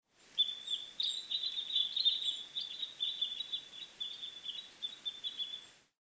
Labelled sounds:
Parrot Crossbill (Loxia pytyopsittacus)
- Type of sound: flight call
- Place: Biotestjön, near Forsmarks kärnkraftverk, Uppland, Sweden
- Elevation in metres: 50
- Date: 2009-11-08 11:00
- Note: Mostly Parrot Crossbill flight calls and a few type C Common Crossbill flight calls